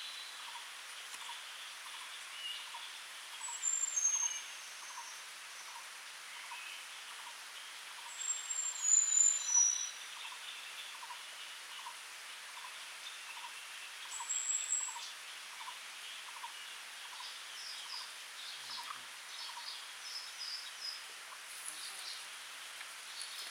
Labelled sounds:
Small Niltava (Niltava macgrigoriae)
- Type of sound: song